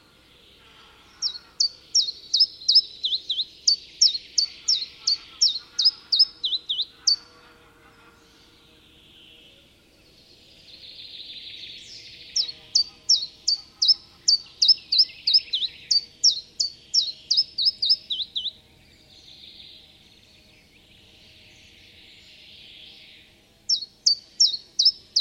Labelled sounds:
Common Chiffchaff (Phylloscopus collybita)
- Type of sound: song